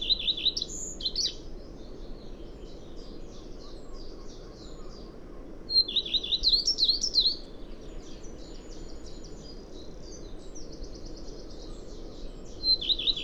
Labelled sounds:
Common Redstart (Phoenicurus phoenicurus)
- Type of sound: song